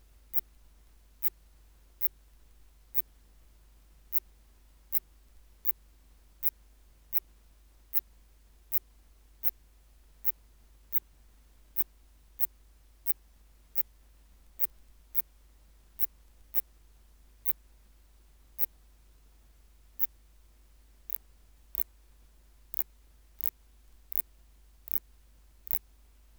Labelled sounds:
Mediterranean Katydid (Phaneroptera nana)
- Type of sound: ? calling song